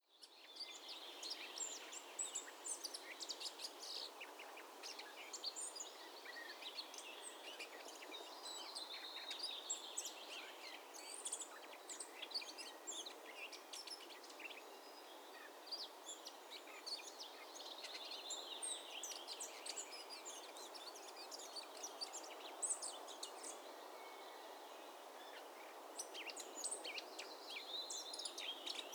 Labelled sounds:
Eurasian Blackcap (Sylvia atricapilla)
- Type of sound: alarm call, song
- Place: Gmina Wyry (near Wyry), mikołowski, śląskie, Poland
- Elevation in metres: 260
- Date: 2020-05-23 18:35